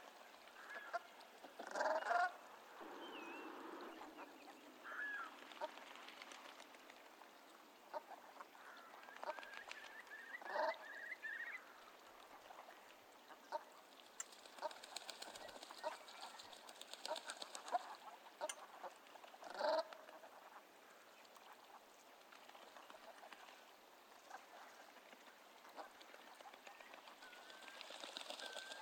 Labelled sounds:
Brant Goose (Branta bernicla)
- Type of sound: call